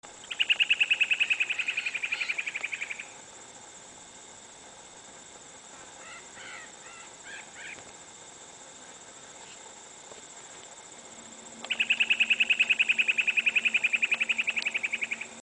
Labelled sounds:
Point-tailed Palmcreeper (Berlepschia rikeri)
- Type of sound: song
- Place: Itiquira, Mato Grosso, Brazil
- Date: 2010-08-27 17:20